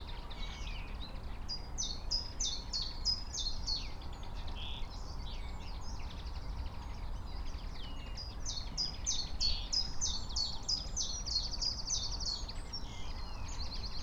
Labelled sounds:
Common Chiffchaff (Phylloscopus collybita)
- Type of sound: song
- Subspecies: collybita
- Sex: male
- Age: adult
- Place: Ryedale District (near West Lutton), North Yorkshire, England, United Kingdom
- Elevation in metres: 110
- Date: 2024-04-09 07:22